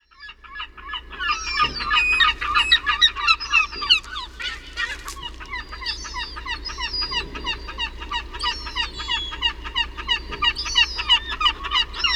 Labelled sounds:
European Herring Gull (Larus argentatus)
- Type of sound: song
- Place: Træna, Nordland, Norway
- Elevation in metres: 0
- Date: 2015-08-23 17:00